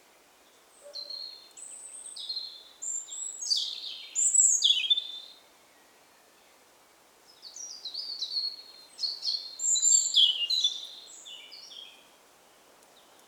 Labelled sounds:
European Robin (Erithacus rubecula)